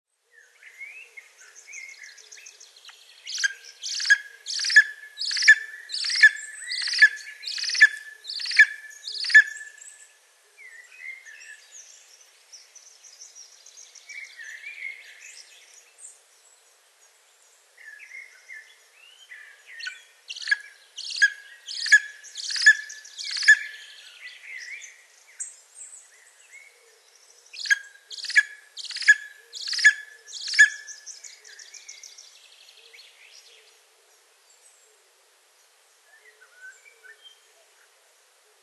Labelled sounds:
Greater Spotted Eagle (Clanga clanga)
- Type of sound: call
- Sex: female
- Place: Kose vald, Harjumaa, Estonia
- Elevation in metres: 80
- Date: 2018-05-17 11:28
- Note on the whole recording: Female on eggs calls to the sky. Less usual 'rasping' variation. In the end (3:33) the normal call. Recorded from webcam Greater spotted eagle (Konnakotkas), Kose vald, Harjumaa, Estonia